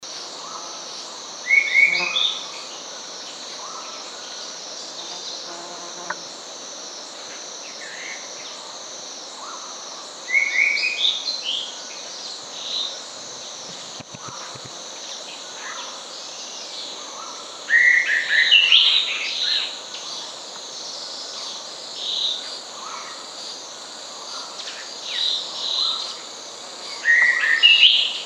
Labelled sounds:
Lesser Racket-tailed Drongo (Dicrurus remifer)
- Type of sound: call, song
- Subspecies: peracensis
- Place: east of Ho Tuyen Lam Lake, Dalat Plateau, Lam Ha District, Lâm Đồng, Vietnam
- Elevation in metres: 1500
- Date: 2014-03-04 10:21